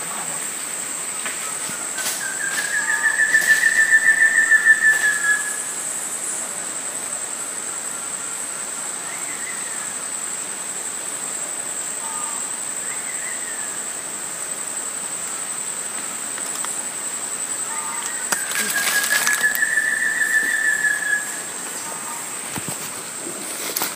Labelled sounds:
Buff-throated Woodcreeper (Xiphorhynchus guttatus)
- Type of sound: song
- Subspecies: guttatoides
- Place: Finca Cataleya-Flanco Oriental Serranía de los Churumbelos-Piamonte, Cauca, Colombia
- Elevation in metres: 500
- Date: 2017-02-05 16:21